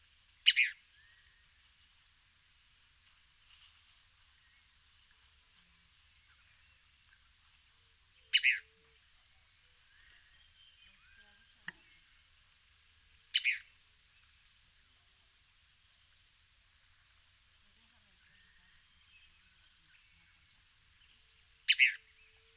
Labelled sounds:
Cassin's Kingbird (Tyrannus vociferans)
- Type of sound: call
- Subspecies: vociferans
- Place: Oaxaca, San Augustin Etla, terreno de Golf, Mexico
- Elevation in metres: 1700
- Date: 2020-03-24 07:00